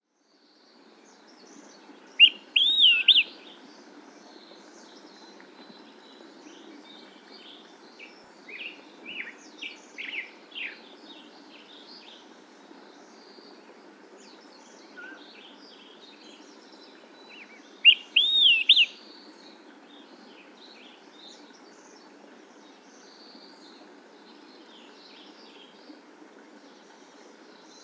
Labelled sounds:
Olive-sided Flycatcher (Contopus cooperi)
- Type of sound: song
- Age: adult
- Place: Atascadero, Cerro Alto Campground, San Luis Obispo County, California, United States
- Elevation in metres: 300
- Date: 2020-05-14 6:02